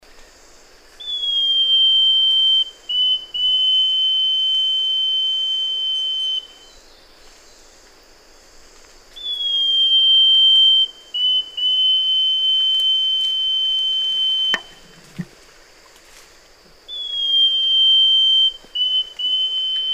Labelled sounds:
Papuan Scrub Robin (Drymodes beccarii)
- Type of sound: song
- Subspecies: beccarii
- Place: Arfak Mountain Trek, Ciraubri camp, Irian Jaya Barat, Indonesia
- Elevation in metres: 1600
- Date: 2009-07-18 14:40